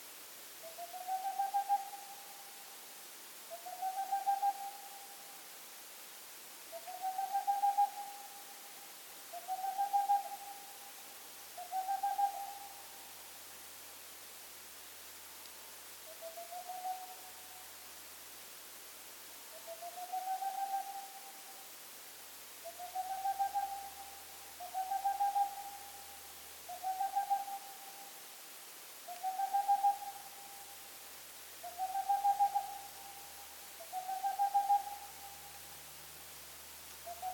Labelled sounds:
Boreal Owl (Aegolius funereus)
- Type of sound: song